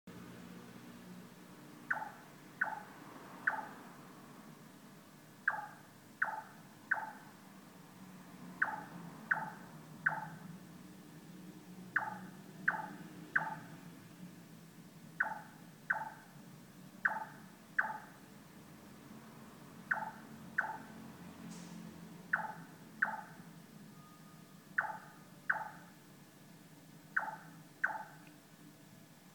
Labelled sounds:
Large-tailed Nightjar (Caprimulgus macrurus)
- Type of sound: call
- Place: Malacca, Melaka Tengah, Melaka, Malaysia
- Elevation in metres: 10
- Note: It's on the roof. I've heard this for a few days, especially during midnight and sometimes in the morning